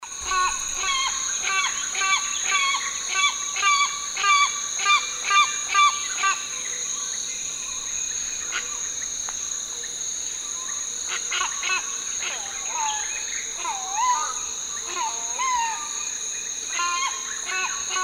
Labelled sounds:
Black-casqued Hornbill (Ceratogymna atrata)
- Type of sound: song
- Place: Campo Ma'an Reserve, Cameroon
- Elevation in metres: 100
- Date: 2012-03-26
- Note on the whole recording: Several seen flying across the road between patches of forest